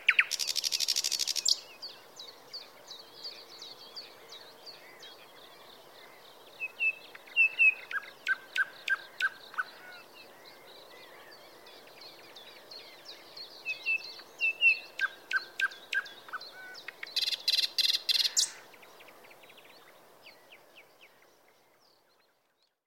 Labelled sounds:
Thrush Nightingale (Luscinia luscinia)
- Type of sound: song